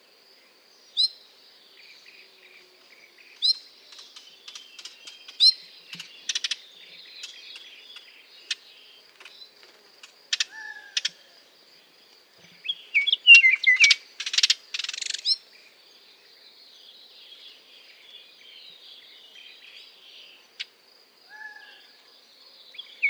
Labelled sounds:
Scott's Oriole (Icterus parisorum)
- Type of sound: song